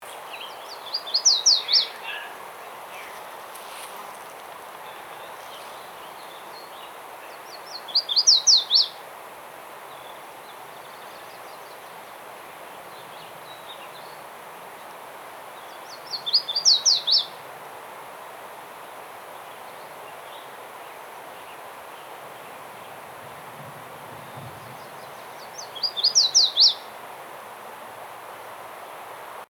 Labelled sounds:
Red-faced Warbler (Cardellina rubrifrons)
- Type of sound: song
- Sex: male
- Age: adult
- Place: Cristopher Creek, Gila County, Arizona, United States
- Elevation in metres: 1900
- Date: 2022-05-06 07:00
- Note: About 20m away in midstory of pine forest